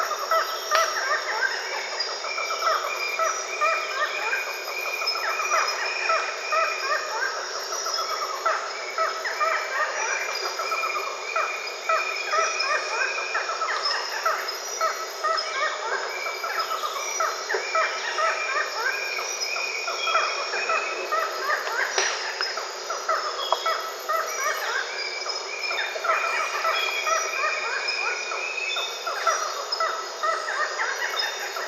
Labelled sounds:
Cryptic Forest Falcon (Micrastur mintoni)
- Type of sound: song
- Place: Portel, state of Pará., Brazil
- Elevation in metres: 70
- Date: 2021-09-15 04:00